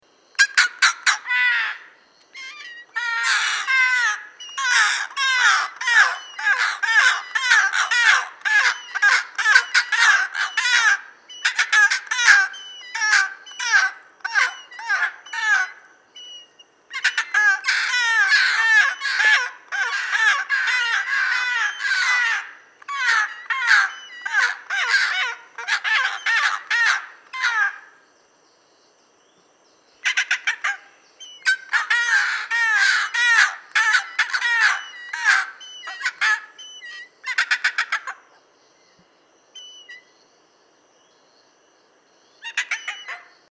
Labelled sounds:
Red-throated Caracara (Ibycter americanus)
- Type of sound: call
- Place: Cristalino Jungle Lodge, MT, Brazil
- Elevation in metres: 250
- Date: 2009-10-01 16:00